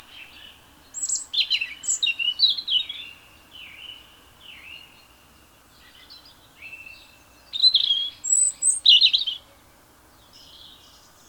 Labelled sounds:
European Robin (Erithacus rubecula)
- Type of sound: song
- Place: Col de Saint Ignace / San Inazioko Lepoa (near Sare), Pyrénées-Atlantiques, Nouvelle-Aquitaine, France
- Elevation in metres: 180
- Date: 2017-02-21 08:30